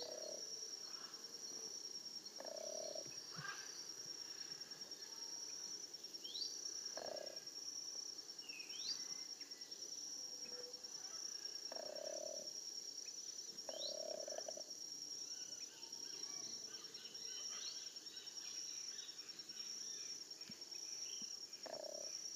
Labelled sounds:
Green Ibis (Mesembrinibis cayennensis)
- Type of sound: call